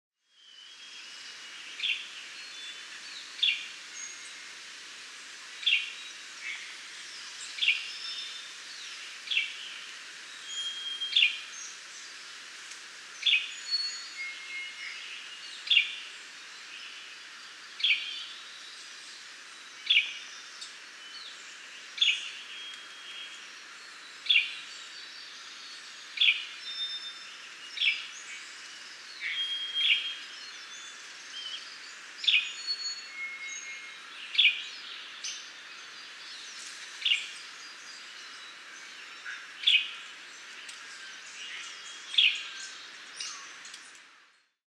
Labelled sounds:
Flame-colored Tanager (Piranga bidentata)
- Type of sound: call
- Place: Finca Lerida, Panama
- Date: 2015-03-04 07:00